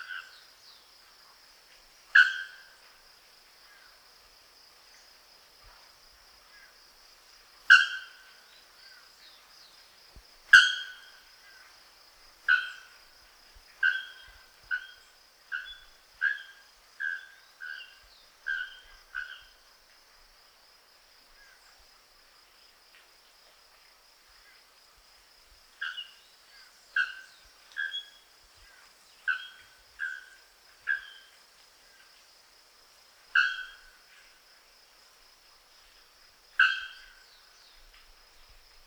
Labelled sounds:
Bare-throated Bellbird (Procnias nudicollis)
- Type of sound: song